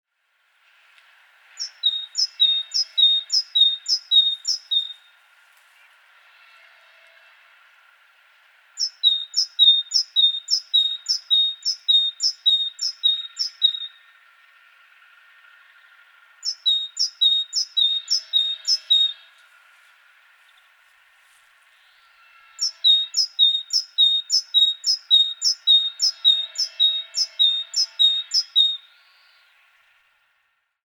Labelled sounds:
Great Tit (Parus major)
- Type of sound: song
- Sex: male
- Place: Mława (near Mlawa), Mława County, Masovian Voivodeship, Poland
- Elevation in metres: 140
- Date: 2014-03-13 15:00
- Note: Same birds XC169869 & XC169870 & XC169871. Street noise. Habitat: garden in the suburbs